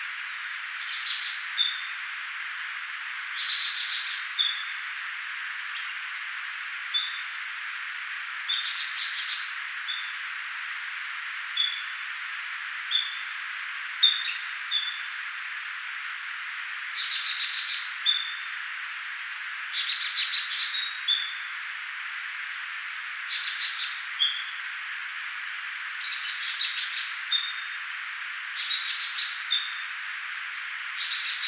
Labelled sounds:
Common Square-tailed Drongo (Dicrurus ludwigii)
- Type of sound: call
- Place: Funo camp, Chita Forest, southern Udzungwa Scarp, Tanzania
- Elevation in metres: 896
- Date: 2019-07-06 16:16